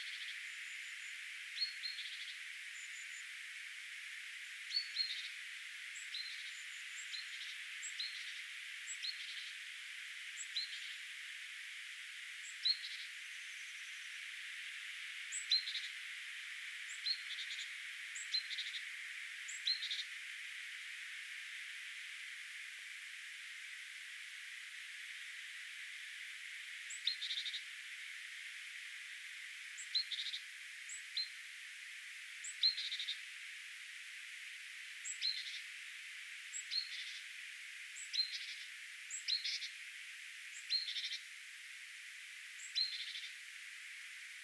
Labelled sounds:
Great Tit (Parus major)
- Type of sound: call